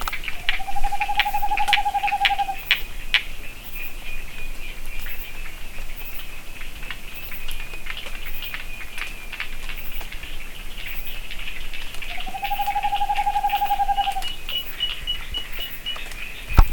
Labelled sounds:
Santa Marta Screech Owl (Megascops gilesi)
- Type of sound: song
- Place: RNA El Dorado, Sierra Nevada de Santa Marta, Magdalena., Colombia
- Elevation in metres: 2000
- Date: 2022-03-09 19:30